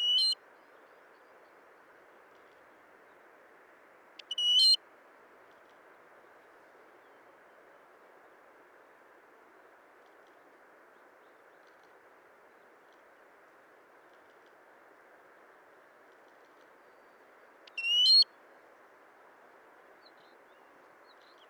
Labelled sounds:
American Golden Plover (Pluvialis dominica)
- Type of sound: alarm call